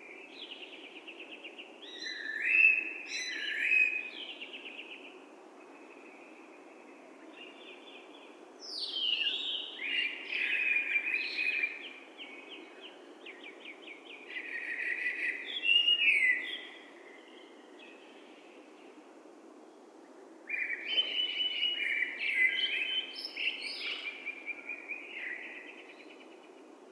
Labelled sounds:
Chinese Blackbird (Turdus mandarinus)
- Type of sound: dawn song